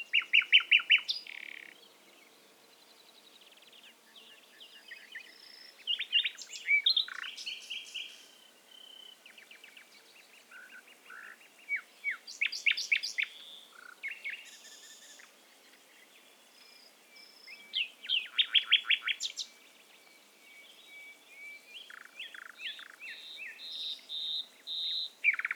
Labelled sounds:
Common Nightingale (Luscinia megarhynchos)
- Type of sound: song